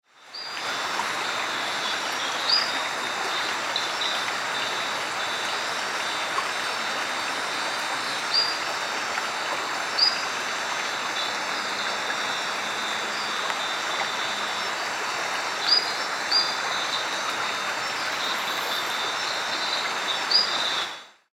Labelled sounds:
Fleischmann's Glass Frog (Hyalinobatrachium fleischmanni)
- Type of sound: advertisement call
- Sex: male
- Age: adult
- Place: Quesada (near San Rafaeillo), San Carlos, Provincia de Alajuela, Costa Rica
- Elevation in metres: 550
- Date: 2014-08-09 21:00
- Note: Heavily filtered to remove the sound of the louder Diasporus diastema